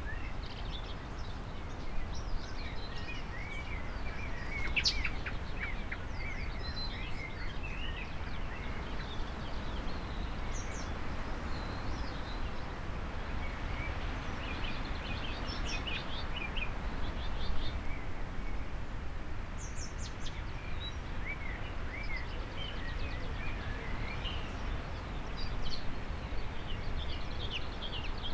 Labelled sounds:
Common Blackbird (Turdus merula)